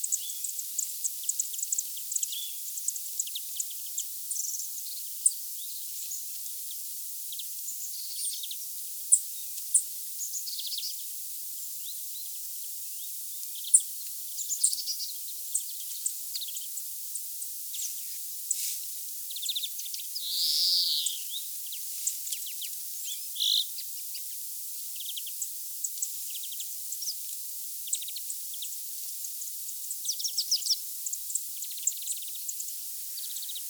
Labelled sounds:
Cirl Bunting (Emberiza cirlus)